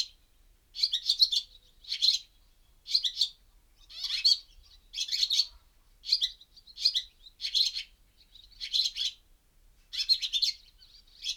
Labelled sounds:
Barn Swallow (Hirundo rustica)
- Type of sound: song